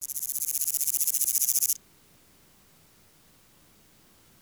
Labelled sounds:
Lesser Mottled Grasshopper (Stenobothrus stigmaticus)
- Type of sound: calling song
- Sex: male
- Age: adult
- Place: N.P.Veluwezoom, Beekhuizerhei, Netherlands
- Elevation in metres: 85
- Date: 1992-09-09
- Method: studio recording